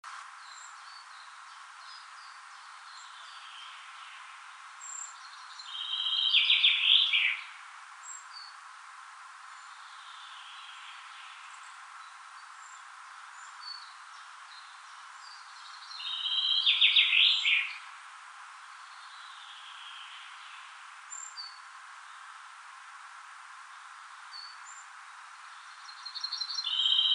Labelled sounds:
Common Chaffinch (Fringilla coelebs)
- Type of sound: song
- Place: Fischach (near Augsburg), Schwaben, Bayern, Germany
- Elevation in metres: 500
- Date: 2016-06-27 16:00